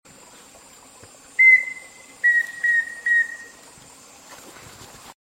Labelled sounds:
Black-faced Antthrush (Formicarius analis)
- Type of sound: song
- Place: Valle Waraská, Honduras
- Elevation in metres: 600
- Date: 2019-03-27 10:00